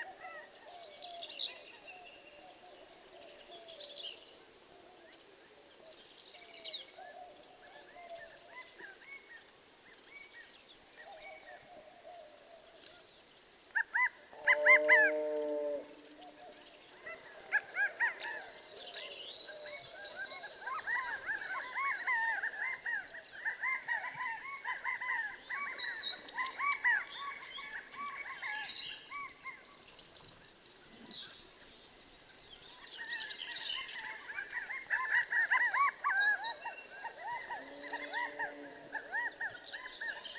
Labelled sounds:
California Quail (Callipepla californica)